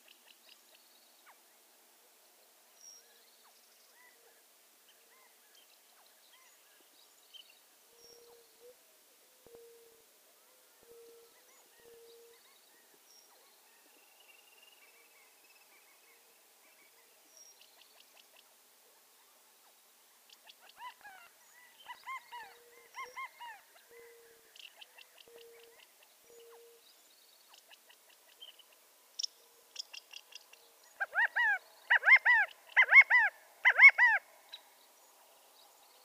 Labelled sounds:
California Quail (Callipepla californica)